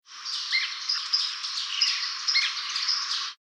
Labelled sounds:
Panamanian Flycatcher (Myiarchus panamensis)
- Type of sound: call
- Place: Tarcoles mangroves, Puntarenas, Costa Rica
- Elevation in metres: 0
- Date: 2010-03-23 16:25